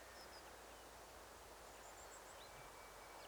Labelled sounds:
Goldcrest (Regulus regulus)
- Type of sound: flight call
- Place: Armorique Natural Regional Park (near Ouessant), Finistère, Bretagne, France
- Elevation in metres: 30
- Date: 2018-10-30 09:00